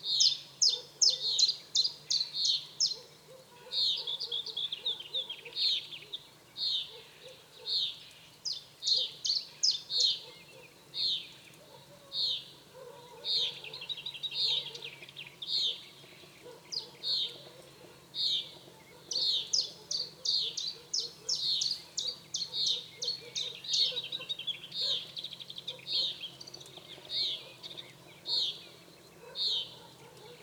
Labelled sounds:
Common Chiffchaff (Phylloscopus collybita)
- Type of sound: song